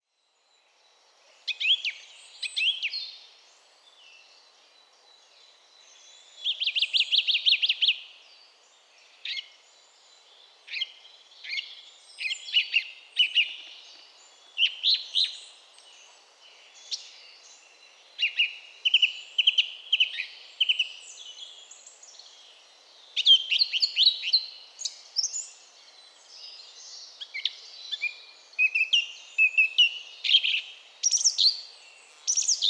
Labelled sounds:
Song Thrush (Turdus philomelos)
- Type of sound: song
- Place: Xinzo, Brión, A Coruña, Galicia, Spain
- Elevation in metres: 100
- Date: 2024-02-05 19:00